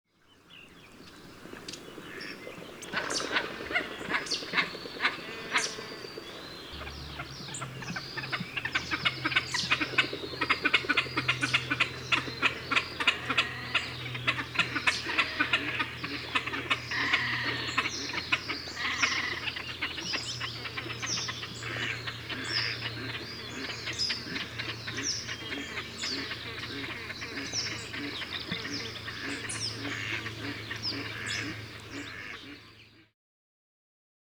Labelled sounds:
Great Crested Grebe (Podiceps cristatus)
- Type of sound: call
- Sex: female, male
- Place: Réserve Nationale de Chasse et de Faune Sauvage du Lac du Der-Chantecoq (near Giffaumont-Champaubert), Marne, Champagne-Ardenne, France
- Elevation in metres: 130
- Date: 2000-04-06